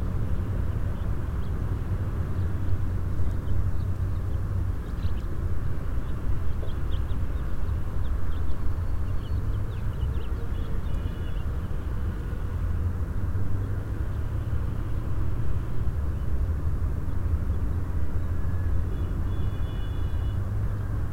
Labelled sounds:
Northern Beardless Tyrannulet (Camptostoma imberbe)
- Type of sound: song